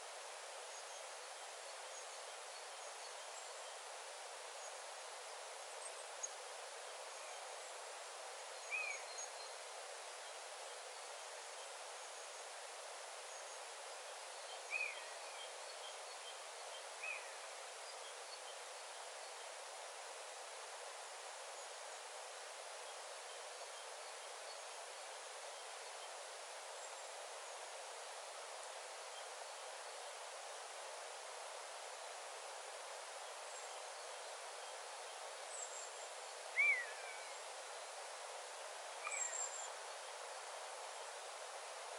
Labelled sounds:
Great Tit (Parus major)